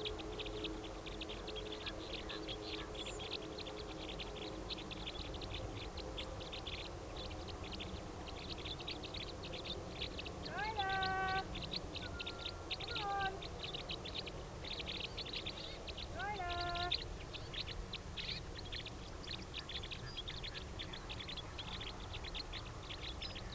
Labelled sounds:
Red Crossbill (Loxia curvirostra)
- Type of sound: flight call